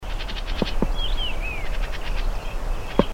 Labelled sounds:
Pringle's Puffback (Dryoscopus pringlii)
- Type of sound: call
- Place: Borena, Oromia, Ethiopia
- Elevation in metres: 1600
- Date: 2011-11-12 13:00
- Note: I made six recordings of this species at this site, and all but this tiny fraction were corrupted due to bad cabkle connections. D*&^mn. I know this is extremely marginal, but alas